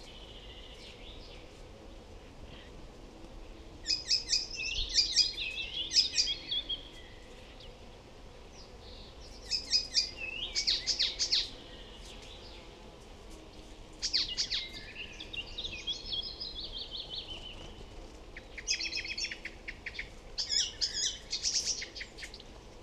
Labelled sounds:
Icterine Warbler (Hippolais icterina)
- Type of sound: song